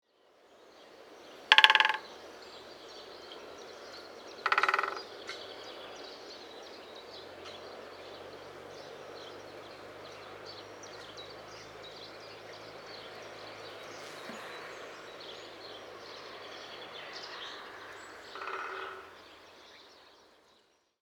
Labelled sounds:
Great Spotted Woodpecker (Dendrocopos major)
- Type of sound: drumming
- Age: adult
- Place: Arrondissement Turnhout (near Geel), Antwerpen, Vlaams Gewest, Belgium
- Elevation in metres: 20
- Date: 2022-03-21 14:05